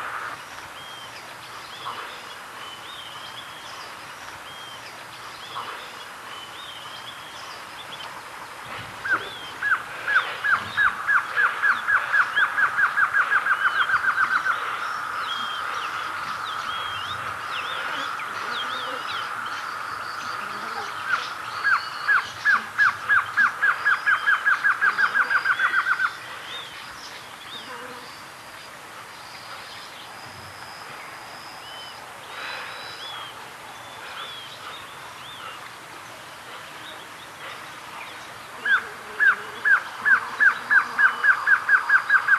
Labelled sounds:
Glossy Antshrike (Sakesphorus luctuosus)
- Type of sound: song